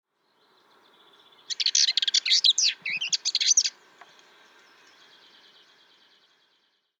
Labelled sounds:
Eastern Subalpine Warbler (Curruca cantillans)
- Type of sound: song
- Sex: male
- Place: Södra lunden, Ottenby Öland, Sweden
- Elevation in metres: 0
- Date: 2019-05-23 20:21